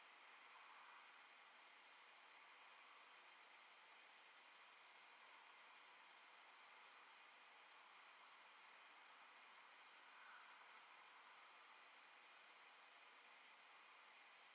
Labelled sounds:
Hawfinch (Coccothraustes coccothraustes)
- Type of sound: nocturnal flight call
- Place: Coulaines, Sarthe, Pays de la Loire, France
- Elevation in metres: 50
- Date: 2021-10-23 03:00